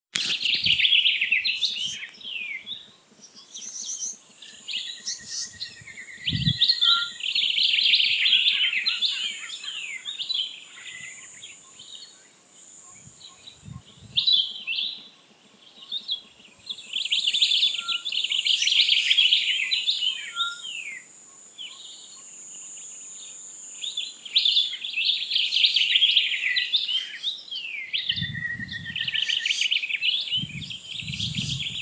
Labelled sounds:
Sombre Greenbul (Andropadus importunus)
- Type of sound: song
- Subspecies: oleaginus
- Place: Matutuíne District, Maputo, Mozambique
- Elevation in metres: 30
- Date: 2014-10-31 10:20